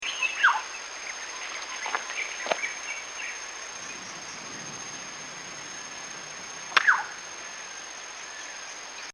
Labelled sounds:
Mountain Oriole (Oriolus percivali)
- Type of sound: call
- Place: Ndego Gate, Bwindi Impenetrable Forest, Uganda
- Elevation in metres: 2254
- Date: 2010-06-13 14:35
- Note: one bird calling from nest